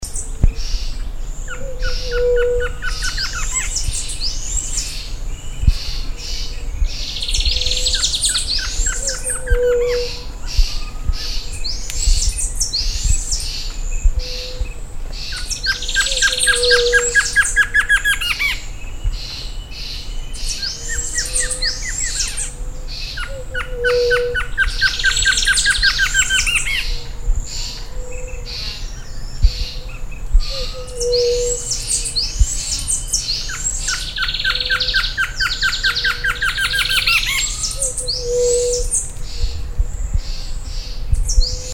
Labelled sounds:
Black-crested Antshrike (Sakesphorus canadensis)
- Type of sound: call
- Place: Albania (Guajira), Colombia
- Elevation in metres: 400
- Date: 2005-06-15 08:00